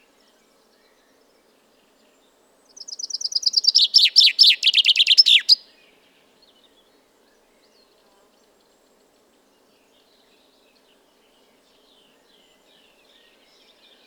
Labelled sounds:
Common Chaffinch (Fringilla coelebs)
- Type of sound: song
- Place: Trévillach, Pyrénées-Orientales, Occitanie, France
- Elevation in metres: 600
- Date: 2017-05-27 18:32
- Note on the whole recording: Zoom H6 - Wildtronics parabole. During a bird training for AFB (French Agency for Biodiversity - Agence française pour la biodiversité)